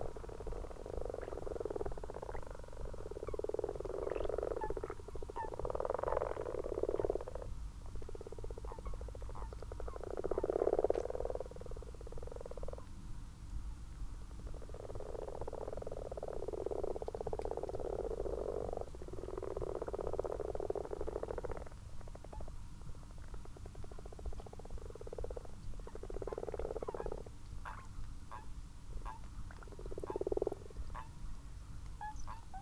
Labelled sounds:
Common Frog (Rana temporaria)
- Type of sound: advertisement call